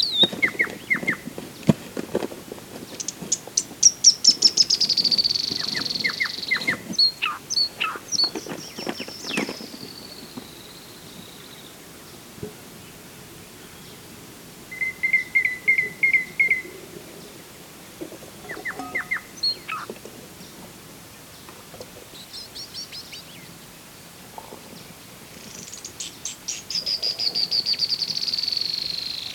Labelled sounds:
Patagonian Mockingbird (Mimus patagonicus)
- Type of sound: song